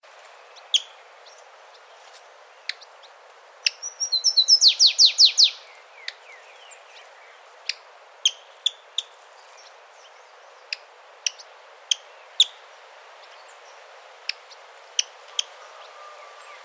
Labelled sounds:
Pearly-vented Tody-Tyrant (Hemitriccus margaritaceiventer)
- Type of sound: call
- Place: Serra do Cipo, Minas Gerais, Brazil
- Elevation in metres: 950
- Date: 2016-09-28 09:30